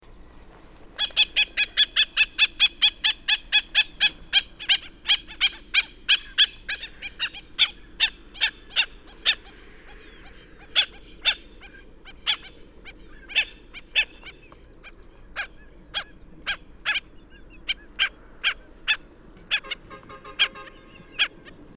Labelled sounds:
White-backed Stilt (Himantopus melanurus)
- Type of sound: call
- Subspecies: melanurus
- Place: Huacarpay lake and wetlands - Cusco, Peru
- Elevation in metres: 3080
- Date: 2011-03-21 08:30
- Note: calls from a pair of flushing birds